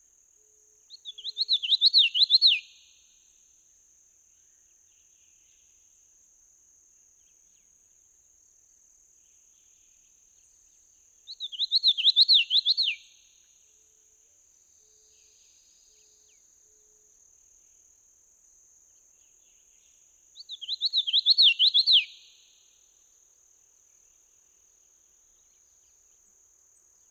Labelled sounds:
Bahama Yellowthroat (Geothlypis rostrata)
- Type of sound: song